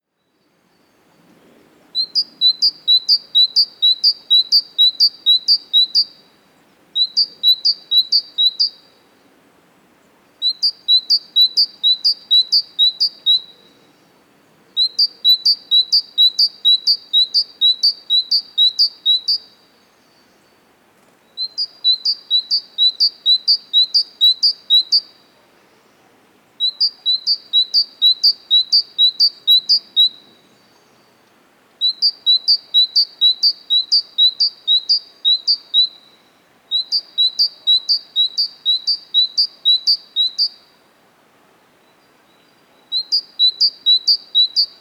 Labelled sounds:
Great Tit (Parus major)
- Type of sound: song
- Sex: male
- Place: ROD Browarnik (near Tychy), Tychy, śląskie, Poland
- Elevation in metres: 260
- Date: 2021-02-21 11:30